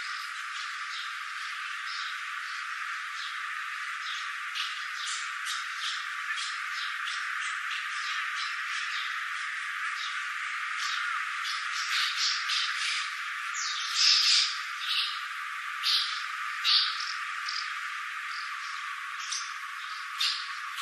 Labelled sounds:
Common House Martin (Delichon urbicum)